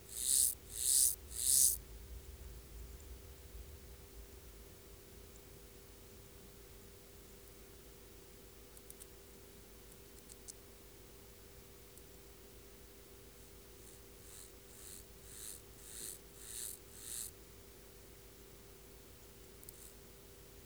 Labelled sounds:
Mottled Grasshopper (Myrmeleotettix maculatus)